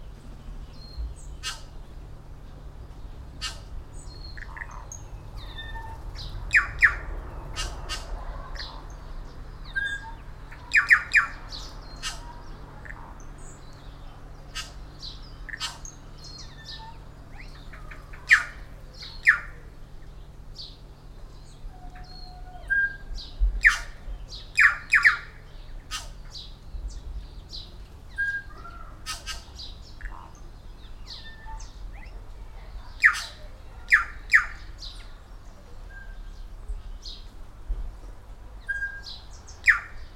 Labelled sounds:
New Zealand Bellbird (Anthornis melanura)